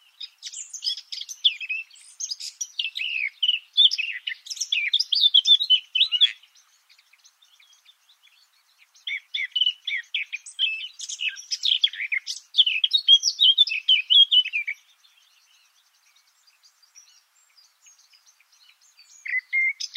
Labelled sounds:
Eurasian Blackcap (Sylvia atricapilla)
- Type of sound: song